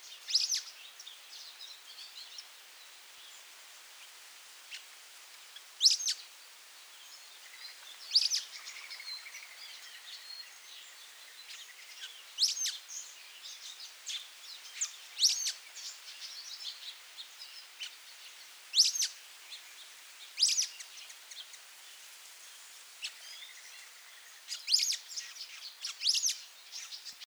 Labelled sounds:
Sulphur-bellied Flycatcher (Myiodynastes luteiventris)